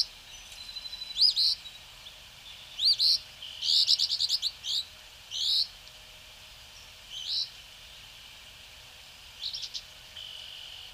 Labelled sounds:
Eastern Phoebe (Sayornis phoebe)
- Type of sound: call